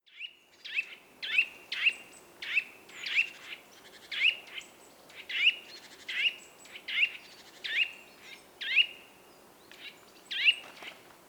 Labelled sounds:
Eurasian Nuthatch (Sitta europaea)
- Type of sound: alarm call, call
- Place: Gmina Wyry (near Wyry), Powiat mikołowski, Śląskie, Poland
- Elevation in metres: 260
- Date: 2020-10-06 16:25
- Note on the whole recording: Pine forest with young spruces, ME 66, ZOOM H5